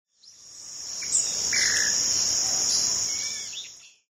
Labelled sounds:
Slaty-headed Tody-Flycatcher (Poecilotriccus sylvia)
- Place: Reserva Natural Cauquitá, Colombia
- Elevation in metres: 1100
- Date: 2021-10-09 09:00